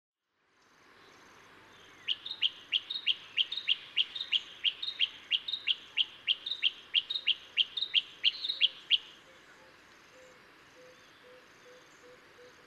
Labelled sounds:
Brown-headed Apalis (Apalis alticola)
- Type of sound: song
- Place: Mutanda Nature Lodge, North-Western province, Zambia
- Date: 2019-09-16 07:00